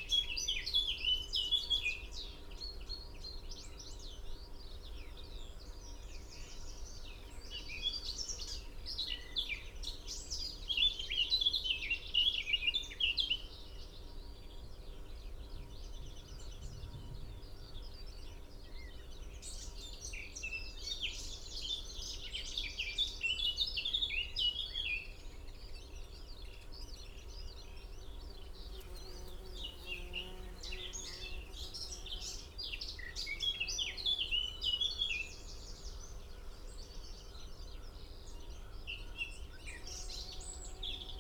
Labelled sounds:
Eurasian Blackcap (Sylvia atricapilla)
- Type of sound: song